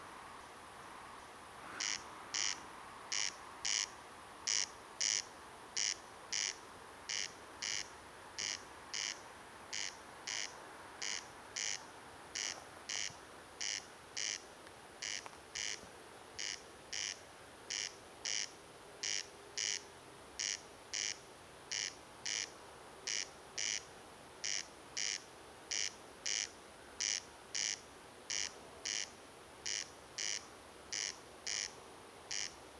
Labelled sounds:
Corn Crake (Crex crex)
- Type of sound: song
- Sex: male
- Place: Arnhem, Arnhem, Gelderland, Netherlands
- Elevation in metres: 50
- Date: 2016-06-22 23:52
- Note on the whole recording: Loud and Clear. No other sounds around